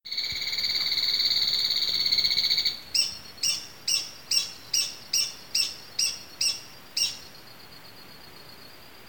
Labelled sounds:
Santa Marta Tapaculo (Scytalopus sanctaemartae)
- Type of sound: call, song
- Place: Cincinnati, above El Campano, sierra nevada de Santa Marta, Santa Marta, Magdalena, Colombia
- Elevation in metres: 1400
- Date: 2018-01-16 09:15